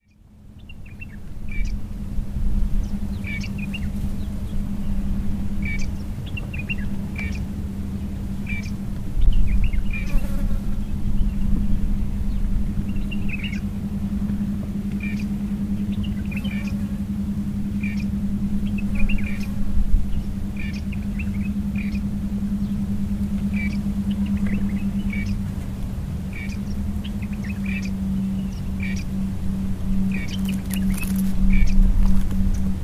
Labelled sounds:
Great Grey Shrike (Lanius excubitor)
- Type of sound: song
- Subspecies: aucheri
- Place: Lulu Island, Abu Dhabi, United Arab Emirates
- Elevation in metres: 0
- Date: 2014-10-17 10:30
- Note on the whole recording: Bird giving simple, repetitive 'song' from top of tree